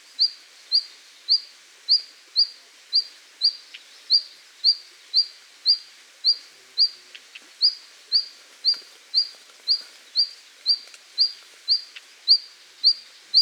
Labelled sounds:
Red-flanked Bluetail (Tarsiger cyanurus)